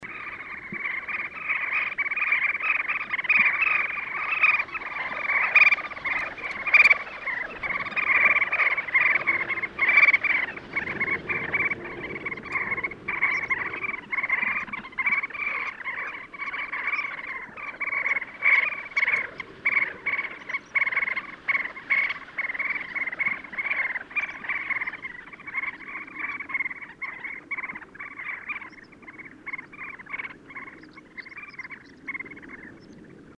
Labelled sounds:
Pallas's Sandgrouse (Syrrhaptes paradoxus)
- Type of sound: flight call
- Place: Baatsagaan, Bayankhongor, Mongolia
- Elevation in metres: 800
- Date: 2010-05-30 12:00